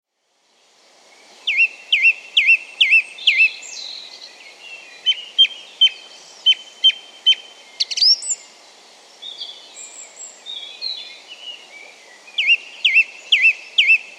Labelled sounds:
Song Thrush (Turdus philomelos)
- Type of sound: song
- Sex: male
- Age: adult
- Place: Paseo do Ameneiral, Bertamiráns, Ames, Galicia, Spain
- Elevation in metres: 30
- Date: 2023-03-21 07:00